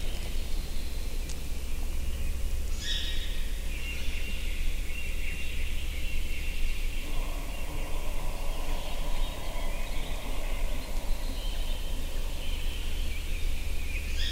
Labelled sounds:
Ural Owl (Strix uralensis)
- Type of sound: begging call